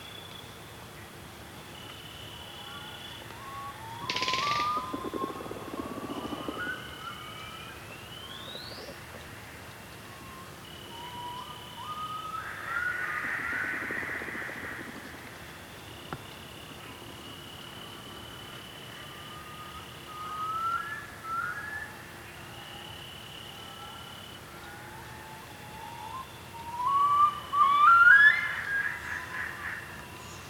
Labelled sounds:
Sickle-winged Guan (Chamaepetes goudotii)
- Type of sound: call